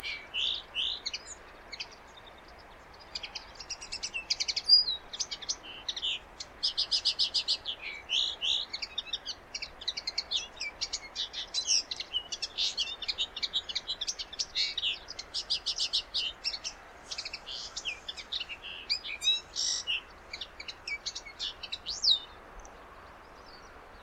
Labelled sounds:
Common Linnet (Linaria cannabina)
- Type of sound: song
- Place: Veiga da Areosa (near Viana do Castelo), Viana do Castelo, Portugal
- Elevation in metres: 10
- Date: 2024-03-29 15:24